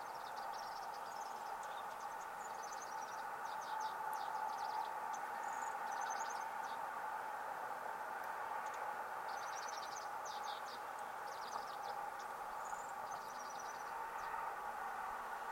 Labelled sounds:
Dark-eyed Junco (Junco hyemalis)